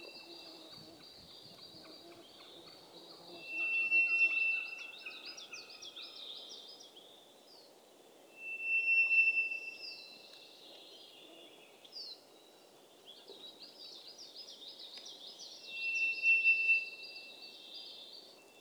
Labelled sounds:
White's Thrush (Zoothera aurea)